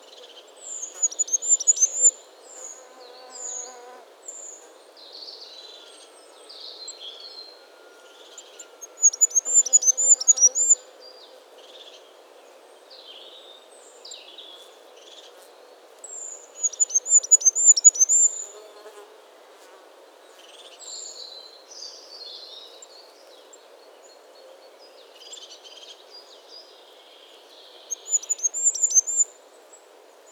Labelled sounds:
Goldcrest (Regulus regulus)
- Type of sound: song
- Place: Poligny, Hautes-Alpes, Provence-Alpes-Côte d'Azur, France
- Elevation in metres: 1300
- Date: 2020-07-04 11:00